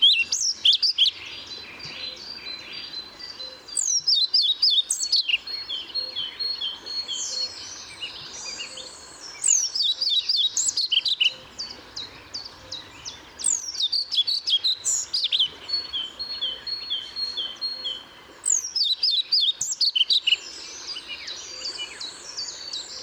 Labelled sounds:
European Pied Flycatcher (Ficedula hypoleuca)
- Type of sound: song